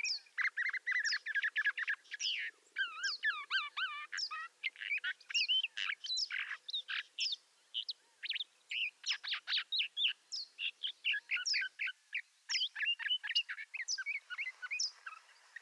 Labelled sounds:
Northern Mockingbird (Mimus polyglottos)
- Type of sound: song